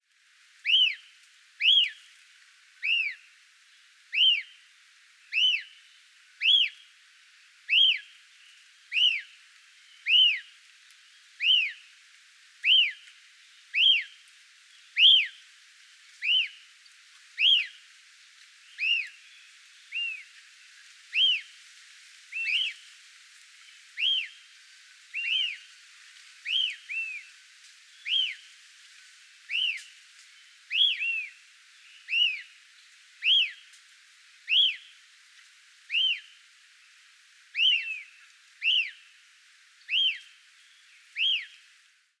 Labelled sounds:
Chilean Elaenia (Elaenia chilensis)
- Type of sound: call
- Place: Cementerio Aculeo, Maipo, Región Metropolitana, Chile
- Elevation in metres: 380
- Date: 2016-12-12 14:00